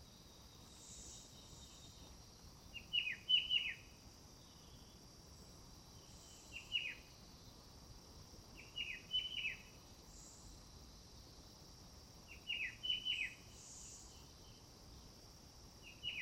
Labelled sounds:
Blyth's Shrike-babbler (Pteruthius aeralatus)